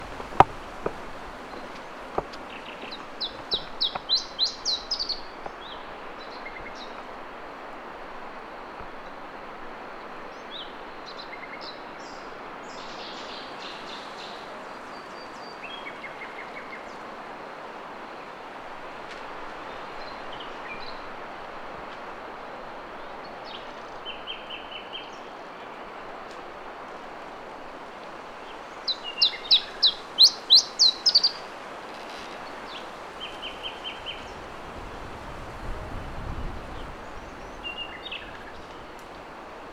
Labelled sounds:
Iberian Chiffchaff (Phylloscopus ibericus)
- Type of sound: song
- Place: El Rocio, Huelva, Andalusia, Spain
- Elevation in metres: 10
- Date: 2015-04-26 20:30